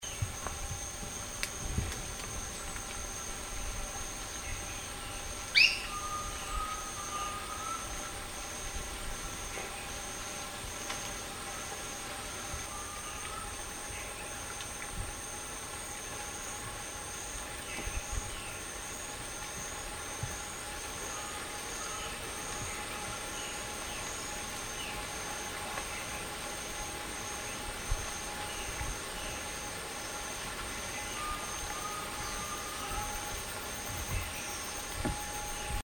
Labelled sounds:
Stripe-necked Tody-Tyrant (Hemitriccus striaticollis)
- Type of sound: call
- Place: La Macarena, Meta, Colombia
- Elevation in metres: 280
- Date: 2013-10-02 07:30